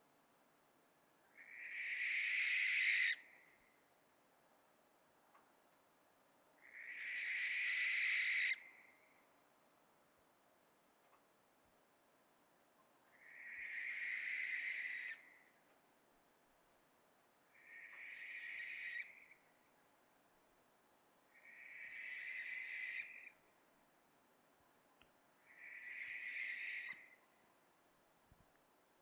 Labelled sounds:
Western Barn Owl (Tyto alba)
- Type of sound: song